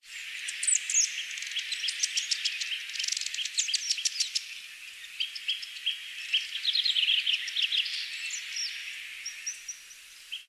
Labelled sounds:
Violet-throated Starfrontlet (Coeligena violifer)
- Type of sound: call
- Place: Apaya-Andamarca road, Junín, Peru
- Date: 2008-08-07 08:15
- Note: ID certainty 95%. (Archiv. tape 538 side A track 147 seq. A)